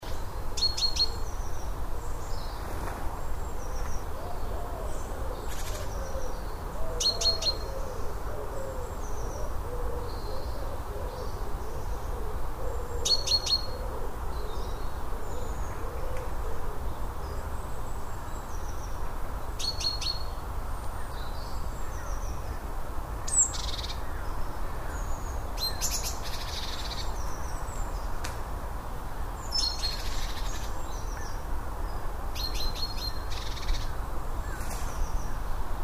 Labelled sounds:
Great Tit (Parus major)
- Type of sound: call
- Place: United Kingdom Westdene Wood, Brighton, United Kingdom
- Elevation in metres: 80
- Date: 2011-12-25 08:30